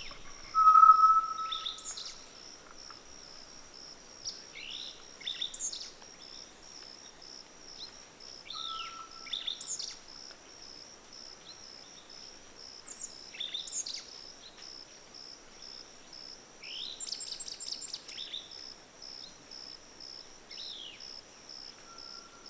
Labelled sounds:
Thicket Tinamou (Crypturellus cinnamomeus)
- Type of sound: song